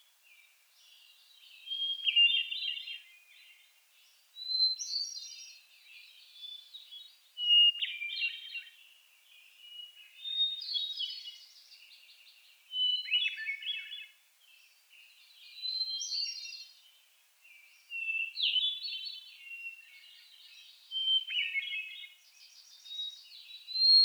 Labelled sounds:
Hermit Thrush (Catharus guttatus)